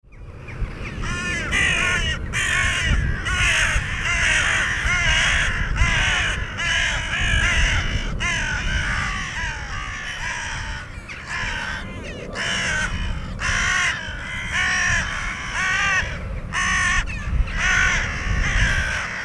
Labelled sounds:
Carrion Crow (Corvus corone)
- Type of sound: call
- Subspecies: corone
- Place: Beddington Farm, London, United Kingdom
- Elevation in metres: 30
- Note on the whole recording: calls of a flock over a landfill site